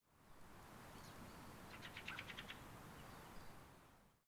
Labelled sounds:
Fieldfare (Turdus pilaris)
- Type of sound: call
- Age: adult
- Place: Isle of Rum, Scotland, United Kingdom
- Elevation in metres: 10
- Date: 2021-11-22 10:30